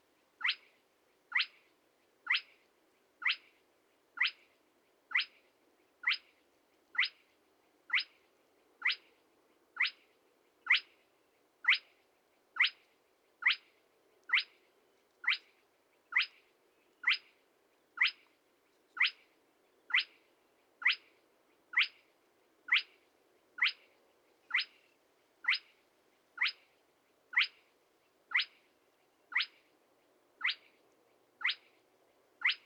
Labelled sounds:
Spotted Crake (Porzana porzana)
- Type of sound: song